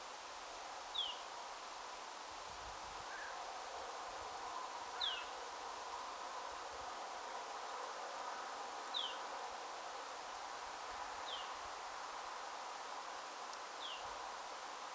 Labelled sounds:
Snow Bunting (Plectrophenax nivalis)
- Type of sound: call, flight call
- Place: Hov, Uppsala, Uppsala län, Sweden
- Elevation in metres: 30
- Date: 2024-03-04 13:39